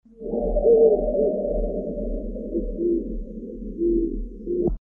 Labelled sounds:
Great Horned Owl (Bubo virginianus)
- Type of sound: song
- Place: Villaldama, Nuevo León, Mexico
- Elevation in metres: 1200
- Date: 2004-06-19 06:30